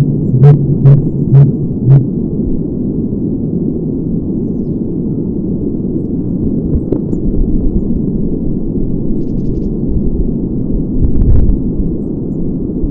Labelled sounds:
Sooty Grouse (Dendragapus fuliginosus)
- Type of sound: song